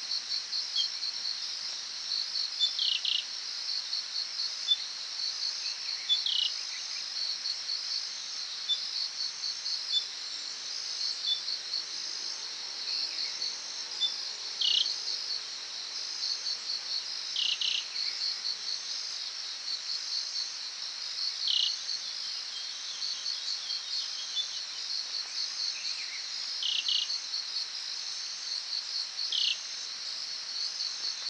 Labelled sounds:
Little Pied Flycatcher (Ficedula westermanni)
- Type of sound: call